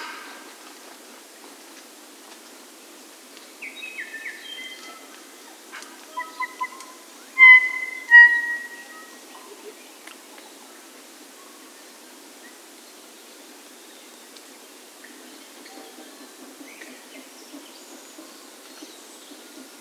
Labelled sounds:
North Island Kokako (Callaeas wilsoni)
- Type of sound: song